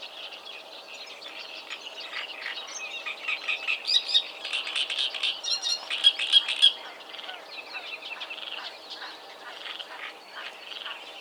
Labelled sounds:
Great Reed Warbler (Acrocephalus arundinaceus)
- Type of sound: song